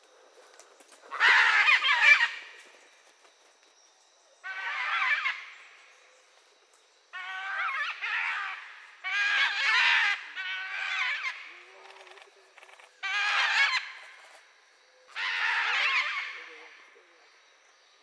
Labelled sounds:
Red-and-green Macaw (Ara chloropterus)
- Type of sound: flight call, song
- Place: Serranía Sadiri, Madidi NP, La Paz, Bolivia
- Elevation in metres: 800
- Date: 2017-11-07 07:30
- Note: Perched and taking off. Highpass 350 Hz